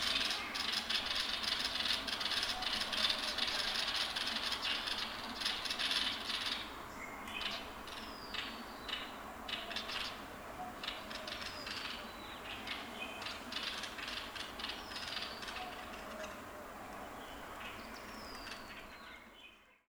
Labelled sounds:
Light-vented Bulbul (Pycnonotus sinensis)